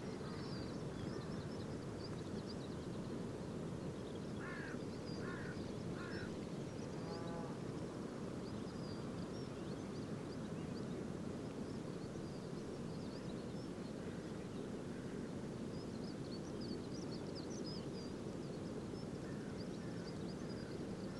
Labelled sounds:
Dunnock (Prunella modularis)
- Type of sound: song